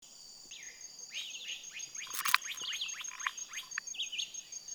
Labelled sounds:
Planalto Woodcreeper (Dendrocolaptes platyrostris)
- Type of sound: song
- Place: Itanagra, Bahia, Brazil
- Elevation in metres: 50
- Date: 2014-03-25 06:00